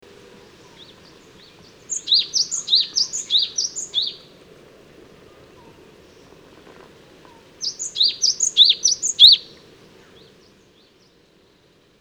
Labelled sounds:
Japanese Tit (Parus minor)
- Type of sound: flight call, song
- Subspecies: commixtus
- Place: Yok Don National Park, Đắk Lắk, Vietnam
- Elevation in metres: 190
- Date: 2017-02-10 10:34
- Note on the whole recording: Single bird singing in quiet forest